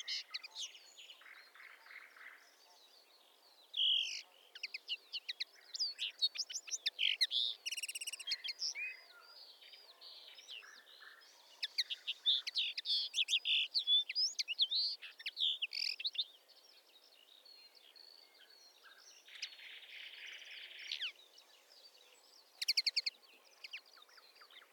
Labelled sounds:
Common Linnet (Linaria cannabina)
- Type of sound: song